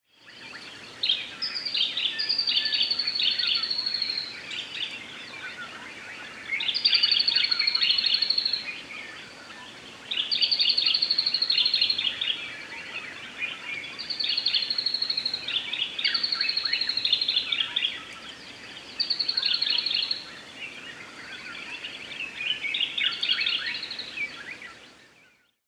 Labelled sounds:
Bar-throated Apalis (Apalis thoracica)
- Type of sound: duet, song
- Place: Makhado Local Municipality (near Louis Trichardt), Vhembe District Municipality, Limpopo, South Africa
- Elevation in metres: 1100
- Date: 2023-09-03 07:30